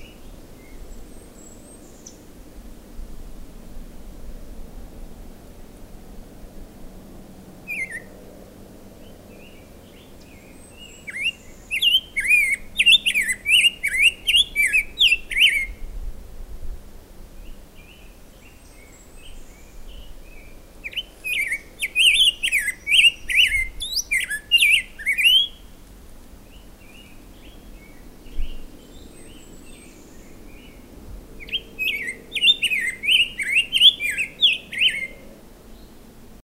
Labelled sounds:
Rose-breasted Grosbeak (Pheucticus ludovicianus)
- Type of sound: song